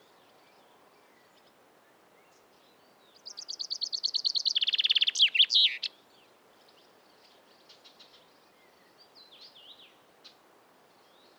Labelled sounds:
Common Chaffinch (Fringilla coelebs)
- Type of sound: song